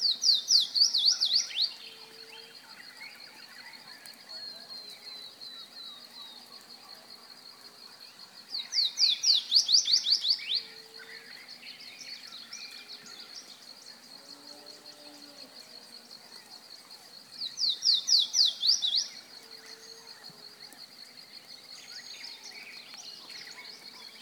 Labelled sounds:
Cinnamon-rumped Seedeater (Sporophila torqueola)
- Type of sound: song